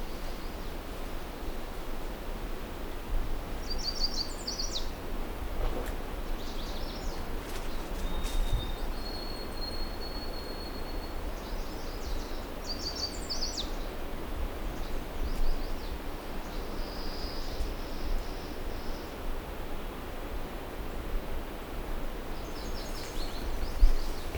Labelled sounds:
White-throated Sparrow (Zonotrichia albicollis)
- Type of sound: song